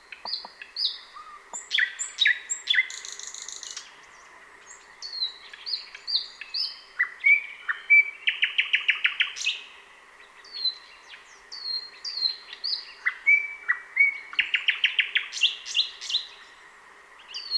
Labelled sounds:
Thrush Nightingale (Luscinia luscinia)
- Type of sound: song